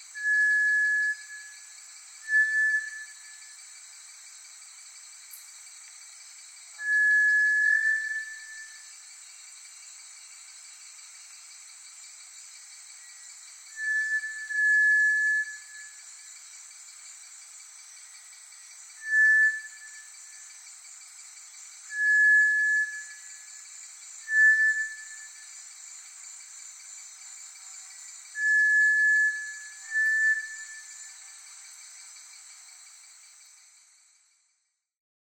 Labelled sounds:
Cinereous Tinamou (Crypturellus cinereus)
- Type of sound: song